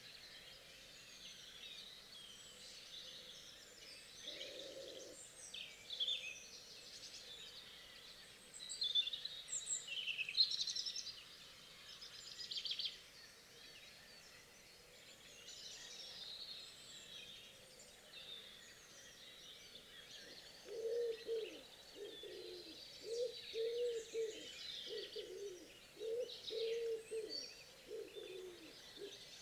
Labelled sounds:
Common Wood Pigeon (Columba palumbus)